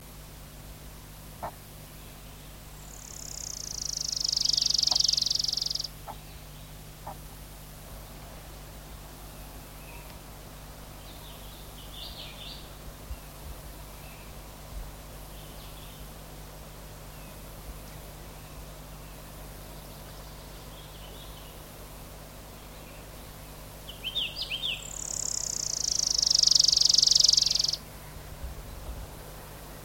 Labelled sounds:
Buff-barred Warbler (Phylloscopus pulcher)
- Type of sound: song
- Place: Jiuzhaigou, China
- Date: 1999-05-26
- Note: Previously published on AVoCet as AV5428. Certainty: 100%. ID determined by: not specifically indicated; recordist normally sees birds recorded and indicates if any question; matches XC 19618. GPS: xeno-canto. Habitat: quite open spruce forest with plenty of small birch trees in the understorey